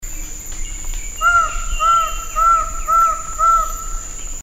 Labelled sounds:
Twelve-wired Bird-of-paradise (Seleucidis melanoleucus)
- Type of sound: call
- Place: Jalan Korea, near Nimbokrang Village, Papua, New Guinea, Indonesia
- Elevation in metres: 30
- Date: 2008-08-01